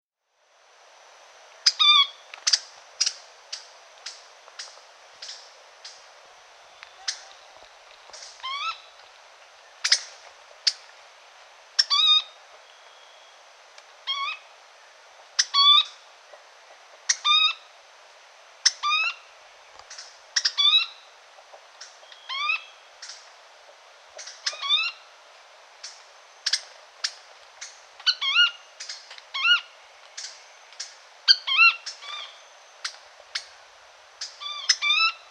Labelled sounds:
Ruddy Spinetail (Synallaxis rutilans)